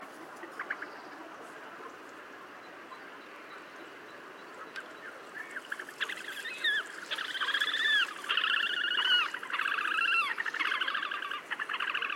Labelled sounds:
Horned Grebe (Podiceps auritus)
- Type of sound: display
- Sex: female, male
- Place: Sagelvvatn, Balsfjord, Troms, Norway
- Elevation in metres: 90
- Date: 2018-05-07 05:00
- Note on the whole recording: Zoom F4, Telinga Pro-X. Birds doing their dance display and then copulating on the nest in the water